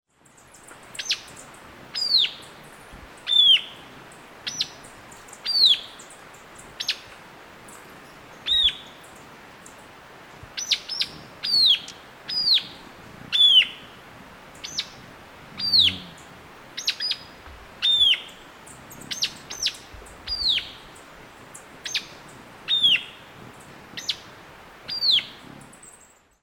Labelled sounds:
White-capped Tanager (Sericossypha albocristata)
- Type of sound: call
- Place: Napo: 'Cabañas San Isidro', 1-2 km SW Cosanga, Ecuador
- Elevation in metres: 2050